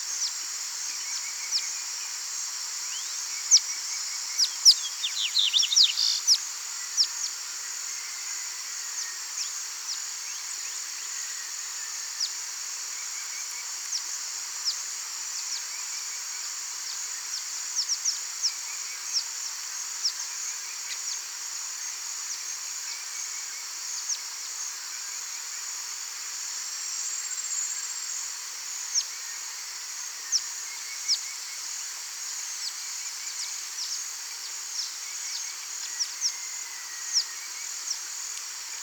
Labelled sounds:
White-thighed Swallow (Atticora tibialis)
- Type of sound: call